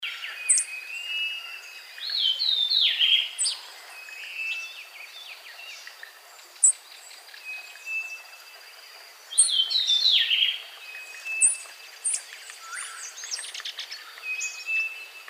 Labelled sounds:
White-headed Brushfinch (Atlapetes albiceps)
- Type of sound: call
- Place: Quebrada Frejolillo, Lambayeque, Peru
- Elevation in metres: 600
- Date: 2010-01-10 07:30
- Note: 'seet' calls